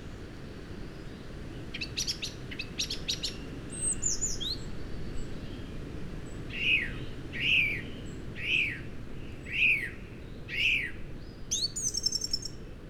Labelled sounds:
Song Thrush (Turdus philomelos)
- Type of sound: song